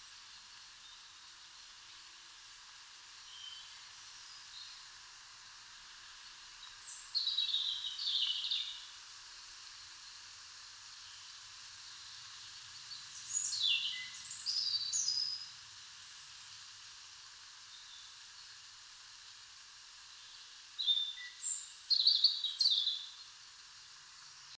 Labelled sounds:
European Robin (Erithacus rubecula)
- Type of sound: song